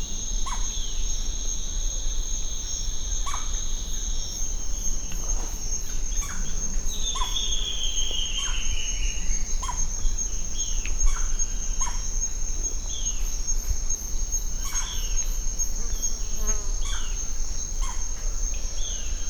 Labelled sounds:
Stresemann's Bristlefront (Merulaxis stresemanni)
- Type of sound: call